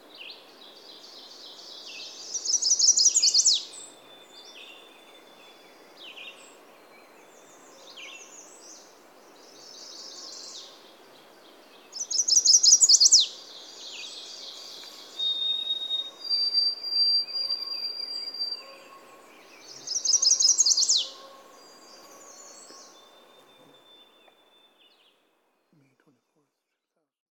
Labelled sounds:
Chestnut-sided Warbler (Setophaga pensylvanica)